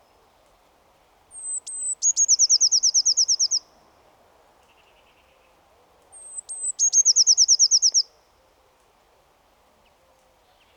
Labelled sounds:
Eurasian Blue Tit (Cyanistes caeruleus)
- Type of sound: song